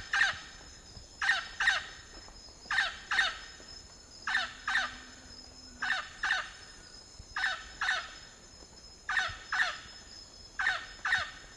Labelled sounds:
Southern Mealy Amazon (Amazona farinosa)
- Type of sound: call